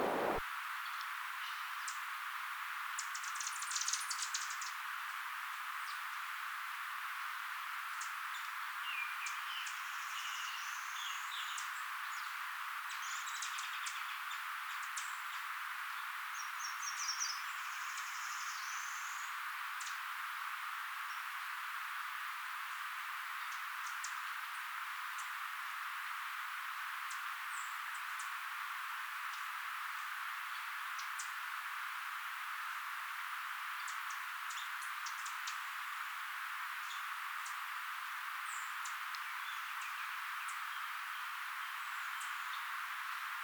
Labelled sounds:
Ashy-throated Bush Tanager (Chlorospingus canigularis)
- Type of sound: song
- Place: Parque Regional Barbas-Bremen, Filandia, Quindio. Sector Barbas, Colombia
- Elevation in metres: 1900
- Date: 2007-12-17 11:20
- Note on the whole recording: Ref: OHM15A 1432